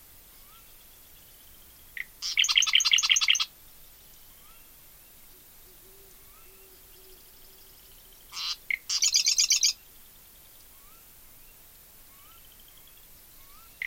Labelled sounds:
Marsh Wren (Cistothorus palustris)
- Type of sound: song